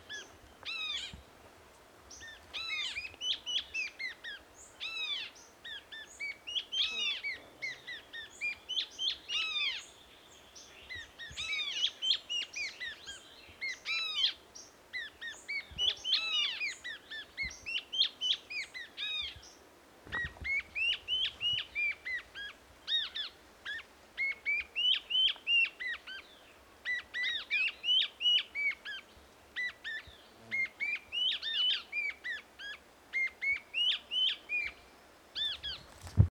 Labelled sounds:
Amazonian Streaked Antwren (Myrmotherula multostriata)